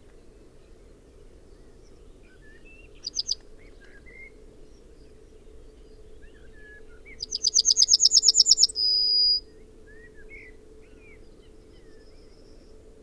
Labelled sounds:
Yellowhammer (Emberiza citrinella)
- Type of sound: song